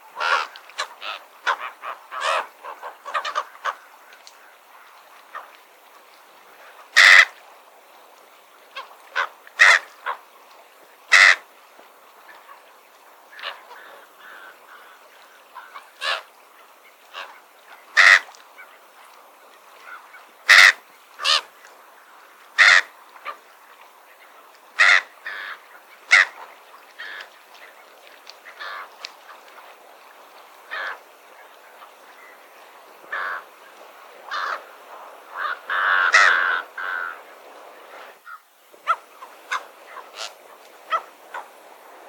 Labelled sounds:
Slender-billed Gull (Chroicocephalus genei)
- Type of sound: call